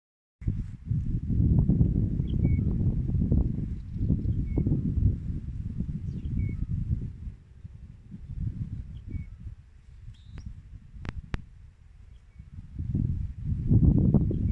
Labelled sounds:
Iberian Grey Shrike (Lanius meridionalis)
- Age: adult
- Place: Eyguières, Bouches-du-Rhône, Provence-Alpes-Côte d'Azur, France
- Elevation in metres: 160
- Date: 2021-02-25 11:30